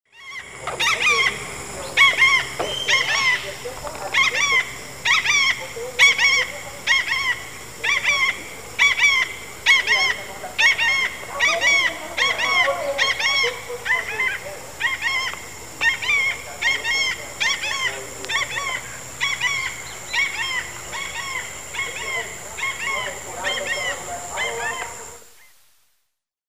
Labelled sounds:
Large-billed Tern (Phaetusa simplex)
- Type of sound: flight call, flight calls
- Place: Amazonas: 30 km SSW of Manaus, right (s) bank Rio Amazonas, Brazil
- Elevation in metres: 22
- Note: Moore et al. 2013: Bird Sounds of Ecuador DVD. 1-2 birds